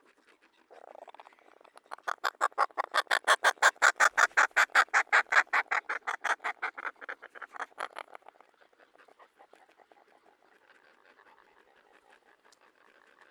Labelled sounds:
Antarctic Petrel (Thalassoica antarctica)